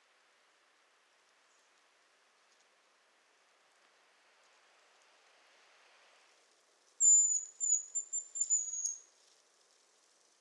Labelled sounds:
Hazel Grouse (Tetrastes bonasia)
- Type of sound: song